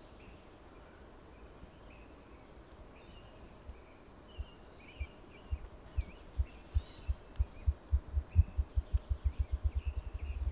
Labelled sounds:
Ruffed Grouse (Bonasa umbellus)
- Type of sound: drumming